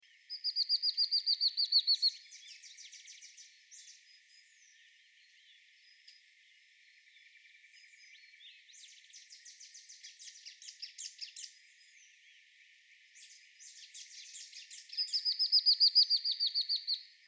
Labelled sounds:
Stripe-headed Sparrow (Peucaea ruficauda)
- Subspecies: acuminata
- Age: adult
- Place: Rancho Tierra Colorada, Mexico
- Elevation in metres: 800
- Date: 2021-09-21 09:30